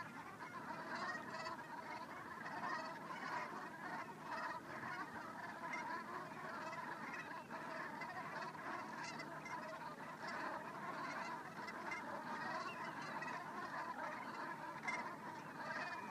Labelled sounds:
Brant Goose (Branta bernicla)
- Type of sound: call